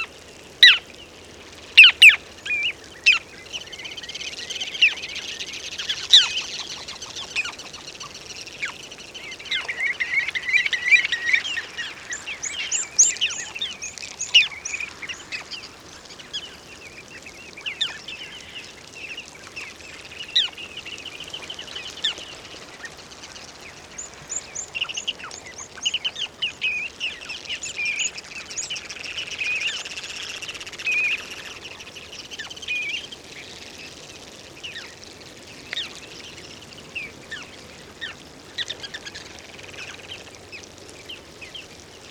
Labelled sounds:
Ruddy Turnstone (Arenaria interpres)